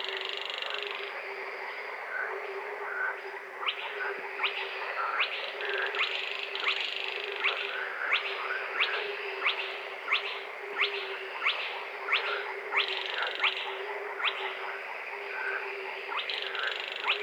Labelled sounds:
Baillon's Crake (Zapornia pusilla)
- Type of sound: song